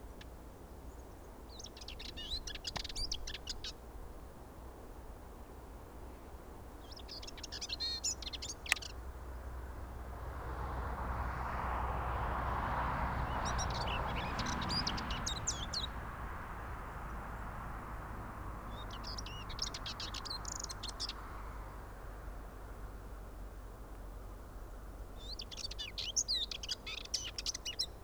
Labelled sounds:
Western Subalpine Warbler (Curruca iberiae)